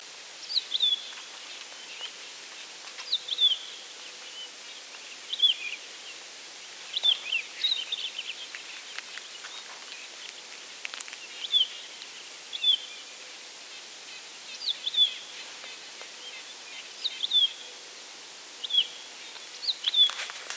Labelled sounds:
Townsend's Solitaire (Myadestes townsendi)
- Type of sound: phrases
- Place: Salt Lake City Cemetery, Salt Lake County, Utah, United States
- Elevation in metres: 1400
- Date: 2017-10-22 10:30
- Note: Giving short song phrases. High pass filter (2000Hz, 12dB rolloff); amplified (30dB)